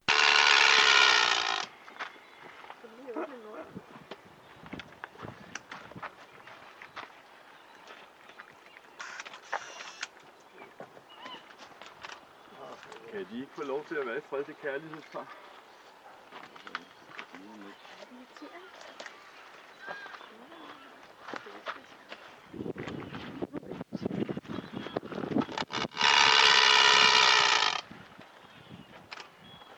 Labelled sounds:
Red-footed Booby (Sula sula)
- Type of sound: song
- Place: Isla Genovesa, Galapagos, Ecuador
- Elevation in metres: 30
- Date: 2012-11-12 07:40
- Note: Call from a male with a female 4 m away